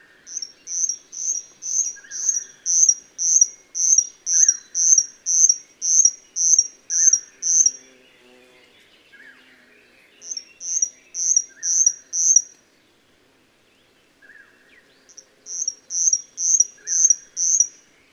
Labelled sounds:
Russet Bush Warbler (Locustella mandelli)
- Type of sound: song
- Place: Laojun Shan, Pingshan county, Sichuan province, China
- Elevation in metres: 1350
- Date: 2014-05-27 10:10